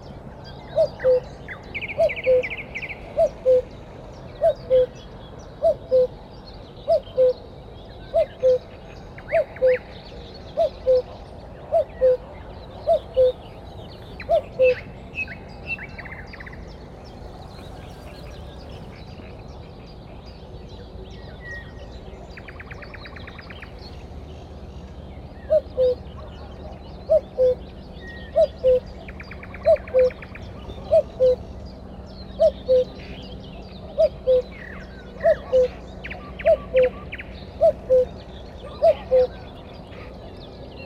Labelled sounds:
Common Cuckoo (Cuculus canorus)
- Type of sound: song
- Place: Mykolaiv, Mykolaivs'kyi district, Lviv Oblast, Ukraine
- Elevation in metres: 280
- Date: 2023-05-13 06:00